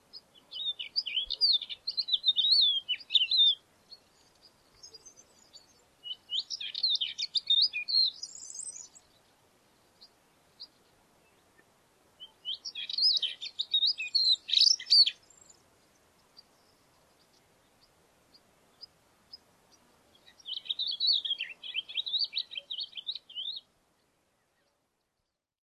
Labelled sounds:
Thekla's Lark (Galerida theklae)
- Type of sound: song